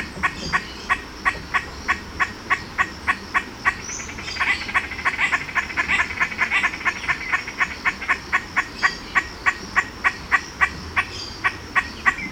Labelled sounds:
Henna-capped Foliage-gleaner (Clibanornis rectirostris)